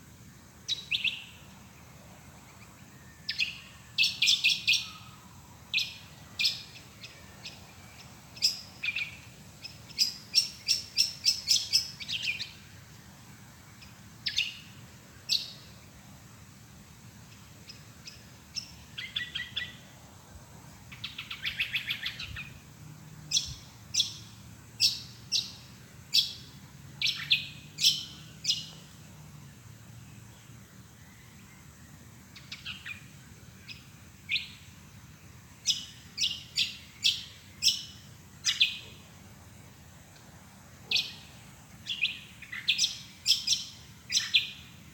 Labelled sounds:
Brown Honeyeater (Lichmera indistincta)
- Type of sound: dawn song
- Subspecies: indistincta
- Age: adult
- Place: Charles Darwin University, Darwin Municipality, Northern Territory, Australia
- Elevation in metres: 10
- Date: 2021-06-29 05:48